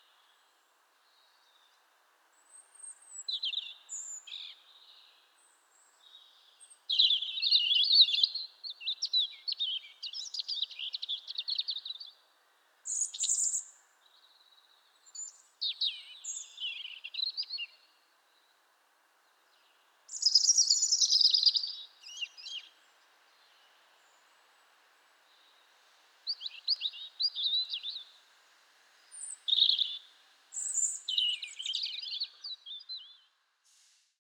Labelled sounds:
European Robin (Erithacus rubecula)
- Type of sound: song